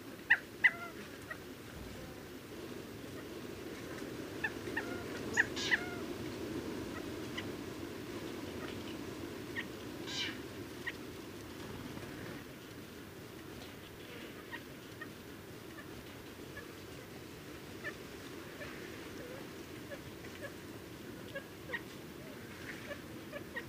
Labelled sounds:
Scaled Quail (Callipepla squamata)
- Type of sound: call
- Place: Dugout Wells, Big Bend NP, Brewster Co, Texas, United States
- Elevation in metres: 1100
- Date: 2011-06-18 17:20
- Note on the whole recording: coming to water that is pumped by windmill